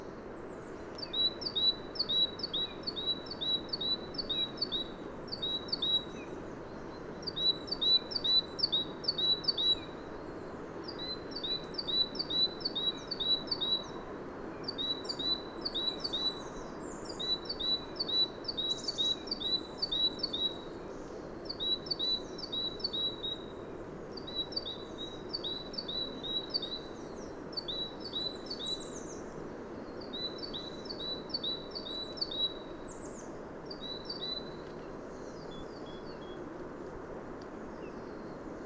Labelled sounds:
Great Tit (Parus major)
- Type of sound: song
- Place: Baggböle, Umeå, Västerbottens län, Sweden
- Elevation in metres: 10
- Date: 2018-03-22 07:30